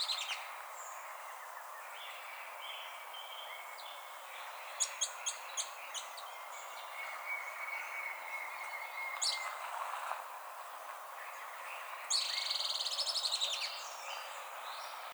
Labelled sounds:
Southern Bristle Tyrant (Pogonotriccus eximius)